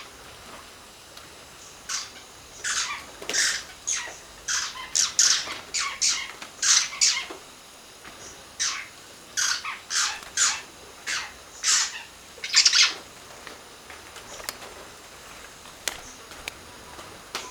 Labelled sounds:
Plume-toed Swiftlet (Collocalia affinis)
- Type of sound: call